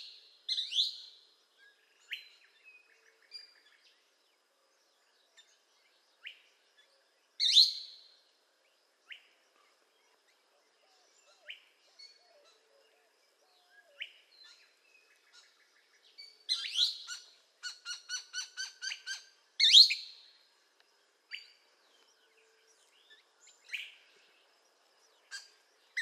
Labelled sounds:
Thick-billed Kingbird (Tyrannus crassirostris)
- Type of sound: call